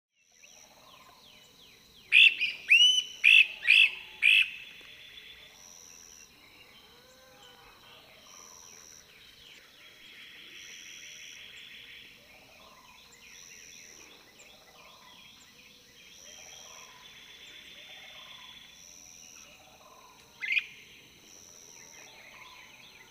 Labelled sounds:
Great Crested Flycatcher (Myiarchus crinitus)
- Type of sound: call
- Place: River Lakes Conservation Area near Viera, Brevard Co, Florida, United States
- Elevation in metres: 0
- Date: 2018-04-27 06:57